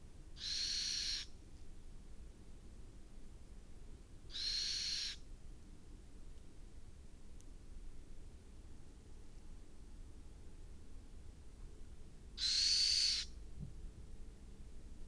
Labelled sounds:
Little Owl (Athene noctua)
- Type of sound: call